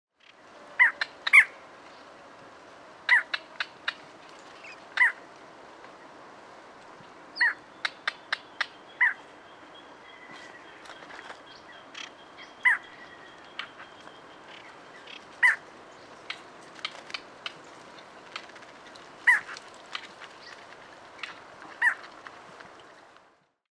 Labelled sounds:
Black-throated Barbet (Tricholaema melanocephala)
- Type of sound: call
- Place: Dawa River, Ethiopia
- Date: 2015-12-14 10:00